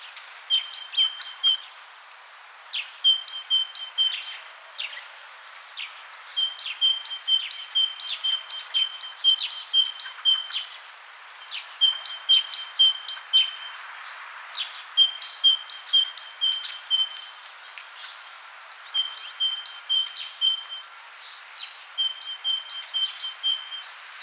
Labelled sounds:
Great Tit (Parus major)
- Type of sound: song
- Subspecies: major
- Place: Kuligow, Mazowieckie region, Poland
- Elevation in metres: 90
- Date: 2012-02-18 10:04